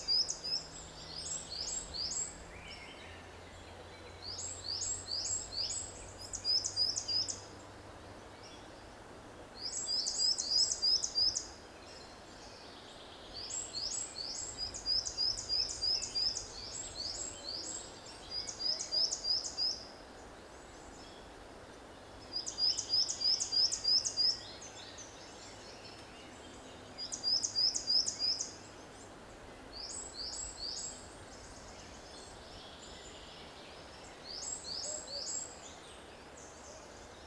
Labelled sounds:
Coal Tit (Periparus ater)
- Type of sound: song